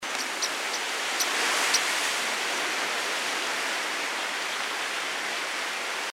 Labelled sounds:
Peruvian Seaside Cinclodes (Cinclodes taczanowskii)
- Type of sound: flight call
- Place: Pucusana, Lima, Peru
- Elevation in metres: 280
- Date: 2015-08-11 07:30
- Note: Calls given in flight from a bird as it approached a lookout perch atop sea cliff